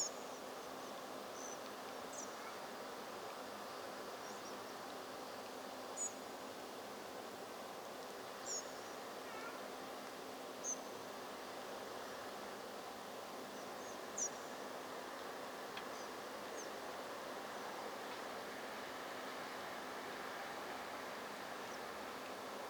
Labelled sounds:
European Pied Flycatcher (Ficedula hypoleuca)
- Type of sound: nocturnal flight call